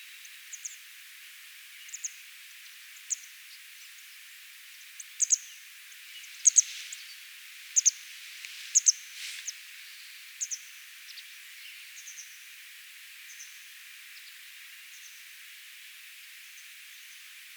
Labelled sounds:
Grey Wagtail (Motacilla cinerea)
- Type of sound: call
- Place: Baikal Ringing Station, Tankhoy, Irkutsk, Russian Federation
- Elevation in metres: 440
- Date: 2018-05-23 07:23